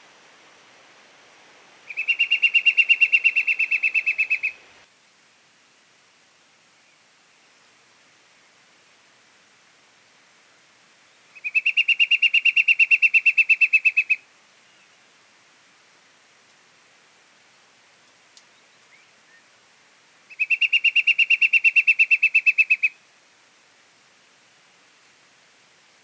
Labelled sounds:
Western Fire-eye (Pyriglena maura)